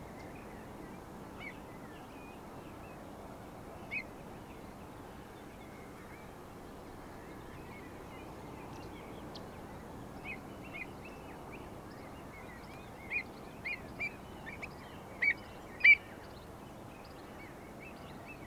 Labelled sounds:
Pied Avocet (Recurvirostra avosetta)
- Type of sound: call